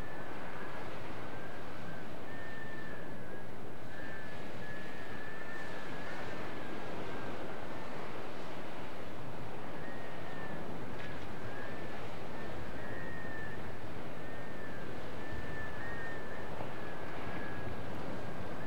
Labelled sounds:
Black Scoter (Melanitta americana)
- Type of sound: song